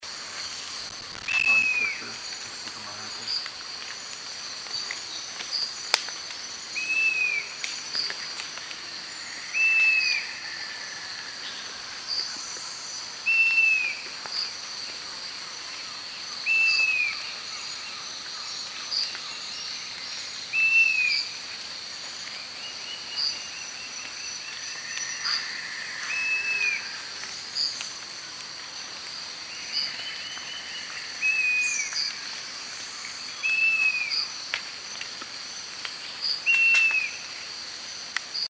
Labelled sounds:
Dusky-capped Flycatcher (Myiarchus tuberculifer)
- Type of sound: call
- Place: Reserva Biológica de Sooretama, ES, Brazil
- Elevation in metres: 90
- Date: 1998-10-29 07:30